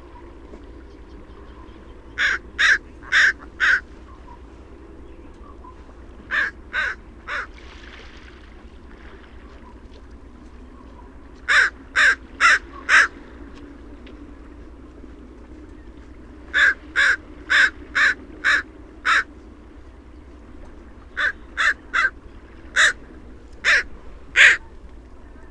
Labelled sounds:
American Crow (Corvus brachyrhynchos)
- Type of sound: call